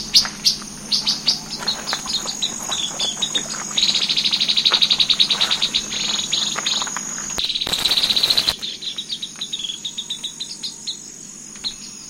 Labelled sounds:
Grey-headed Babbler (Stachyris poliocephala)
- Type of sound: call, song
- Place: Borneo Rainforest Lodge, Danum Valley, Sabah, Borneo, Malaysia
- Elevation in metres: 170
- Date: 2015-04-15 09:30